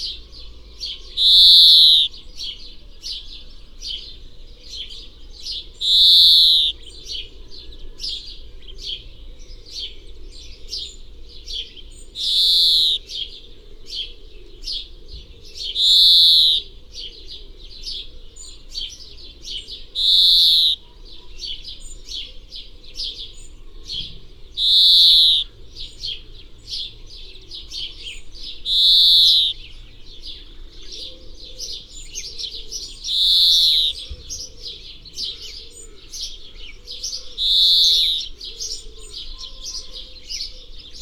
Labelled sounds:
European Greenfinch (Chloris chloris)
- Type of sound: call